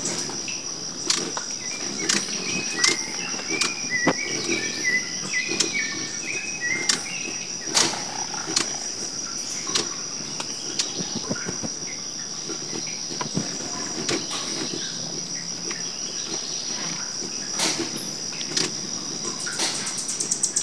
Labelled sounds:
Rufous-tailed Hummingbird (Amazilia tzacatl)
- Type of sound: call